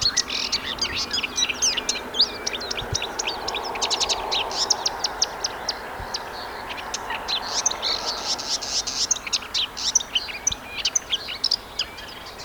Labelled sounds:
Marsh Warbler (Acrocephalus palustris)
- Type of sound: song